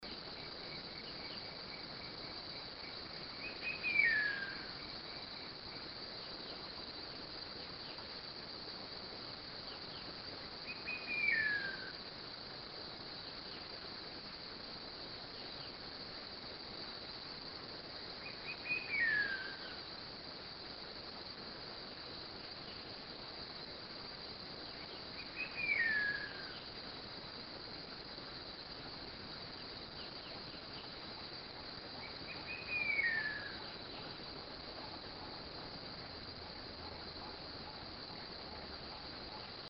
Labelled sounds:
Sumatran Trogon (Apalharpactes mackloti)
- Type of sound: song
- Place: Koto Parik Gadang Diateh, Kabupaten Solok Selatan, Sumatera Barat, Indonesia
- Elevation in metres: 1300
- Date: 2020-05-16 12:30